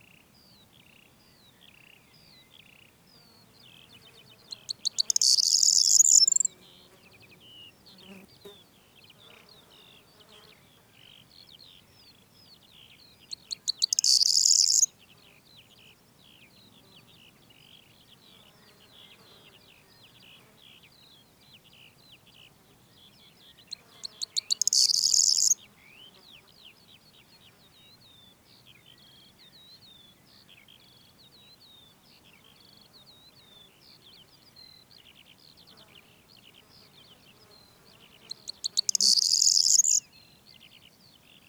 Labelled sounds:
Corn Bunting (Emberiza calandra)